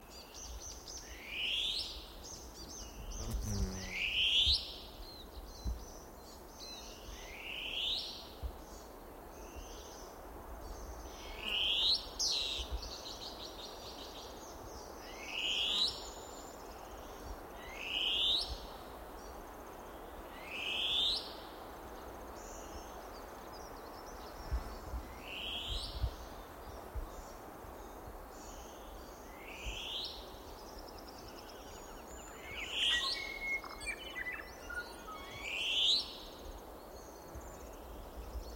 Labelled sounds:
Pacific Long-tailed Cuckoo (Urodynamis taitensis)
- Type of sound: call
- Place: Mangakino, Otorohanga District, Waikato, New Zealand
- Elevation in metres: 550
- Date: 2020-01-20 18:00